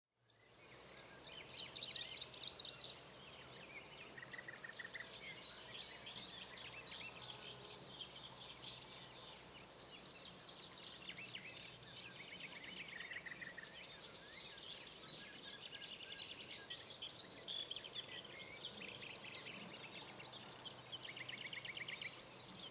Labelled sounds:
Green Warbler (Phylloscopus nitidus)
- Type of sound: song
- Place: Darkesh, Maneh Va Samalqan, North Khorasan Province, Iran
- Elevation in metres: 1400
- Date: 2022-04-30 08:55